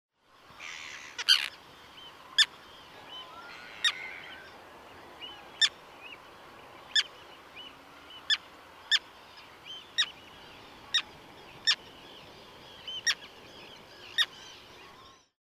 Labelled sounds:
Common Tern (Sterna hirundo)
- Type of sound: call
- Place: Flauwerse Inlagen, Zeeland, Netherlands
- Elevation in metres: 0
- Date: 2020-07-16 21:15